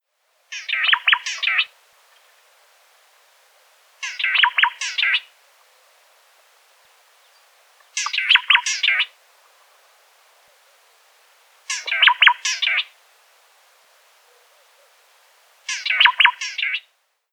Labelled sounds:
Crimson-breasted Shrike (Laniarius atrococcineus)
- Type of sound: call
- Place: Klerksdorp, Southern DC, North West, South Africa
- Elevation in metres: 1400
- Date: 2019-06-07 10:30